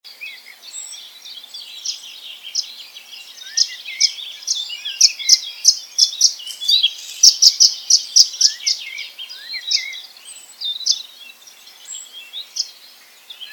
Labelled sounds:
Bluethroat (Luscinia svecica)
- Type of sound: song
- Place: Geel, Antwerpen, Vlaanderen, Belgium
- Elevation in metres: 20
- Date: 2018-04-16 08:00